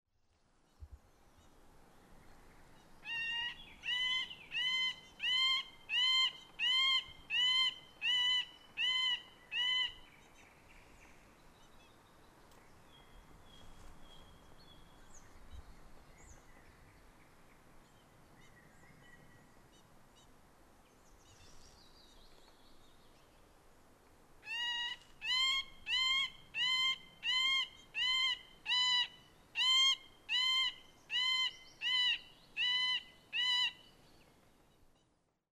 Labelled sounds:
Middle Spotted Woodpecker (Dendrocoptes medius)
- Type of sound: call
- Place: Zwierzyniecki Forest Nature Reserve, Białystok, Podlaskie Voivodeship, Poland
- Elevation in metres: 160
- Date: 2016-05-01 07:30
- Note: habitat: temperate mixed forest, urban area